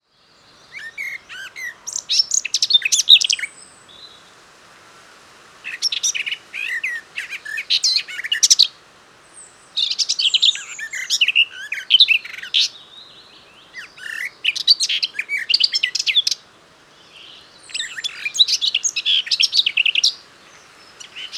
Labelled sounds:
Garden Warbler (Sylvia borin)
- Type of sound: song
- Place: near Shepley, West Yorkshire, England, United Kingdom
- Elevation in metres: 320
- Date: 2023-05-09 09:17